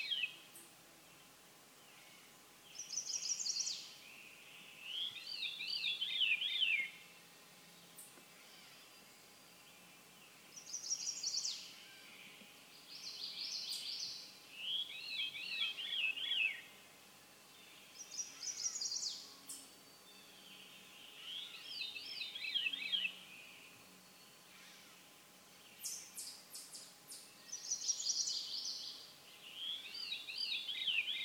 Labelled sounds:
Veery (Catharus fuscescens)
- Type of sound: alarm call